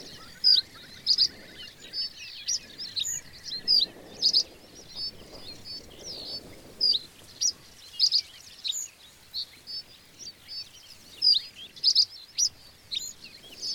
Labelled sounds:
Common Reed Bunting (Emberiza schoeniclus)
- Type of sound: drumming, song
- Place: Carentan les Marais, Manche, Normandie, France
- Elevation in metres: 0
- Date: 2018-04-28 06:11